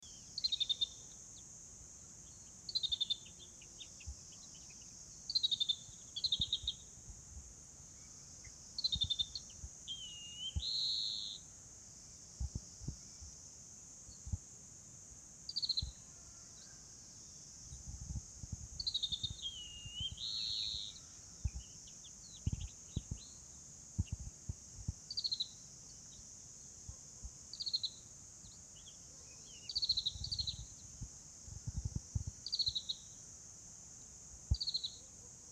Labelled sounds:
Yellow-breasted Greenfinch (Chloris spinoides)
- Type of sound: call
- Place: Sarahan, Shimla, Himachal Pradesh, India
- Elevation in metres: 2200
- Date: 2016-09-25 07:30
- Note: Bird calling from atop a conifer tree